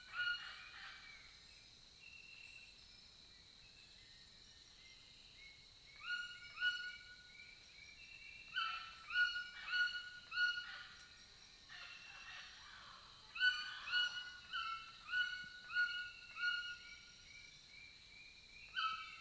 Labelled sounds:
White-throated Toucan (Ramphastos tucanus)
- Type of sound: song